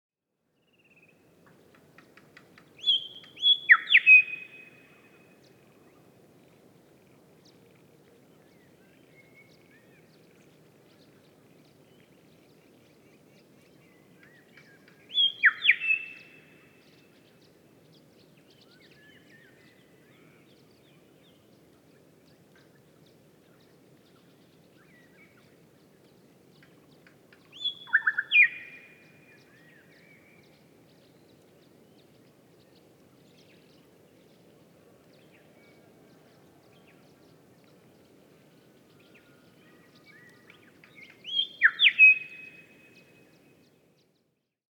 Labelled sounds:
Grey Shrikethrush (Colluricincla harmonica)
- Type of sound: song
- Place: Lune River, Huon Valley Council, Tasmania, Australia
- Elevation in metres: 50
- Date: 2020-11-19 09:30